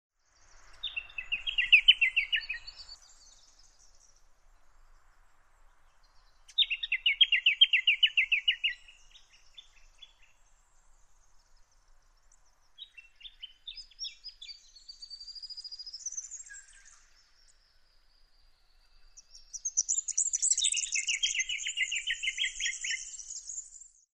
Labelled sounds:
Yellow-faced Honeyeater (Caligavis chrysops)
- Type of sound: song
- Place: Dunach Nature Conservation Reserve, Victoria, Australia
- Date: 2023-10-14 07:00